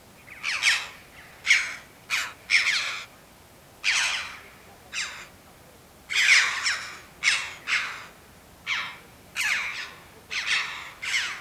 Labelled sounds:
Red-billed Chough (Pyrrhocorax pyrrhocorax)
- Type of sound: flight call